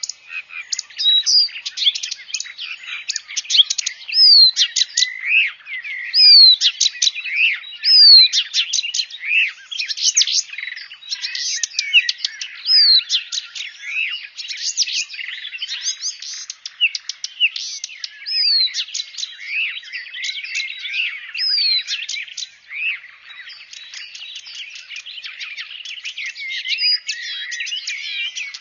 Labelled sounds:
Blyth's Reed Warbler (Acrocephalus dumetorum)